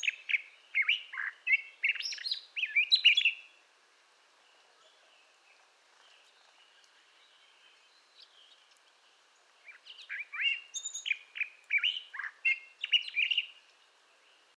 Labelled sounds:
Curve-billed Thrasher (Toxostoma curvirostre)
- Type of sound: song